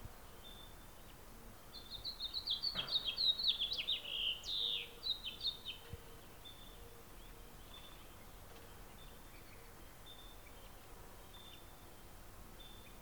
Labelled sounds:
House Finch (Haemorhous mexicanus)
- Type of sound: song